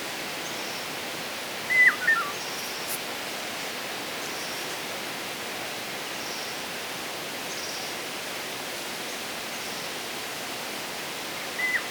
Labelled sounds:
Eurasian Golden Oriole (Oriolus oriolus)
- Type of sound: song